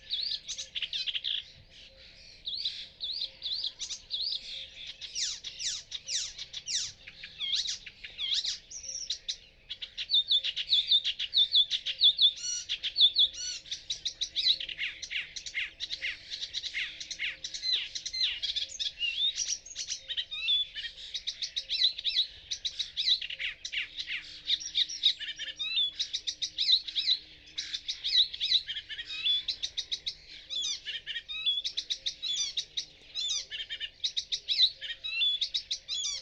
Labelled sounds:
Icterine Warbler (Hippolais icterina)
- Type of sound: song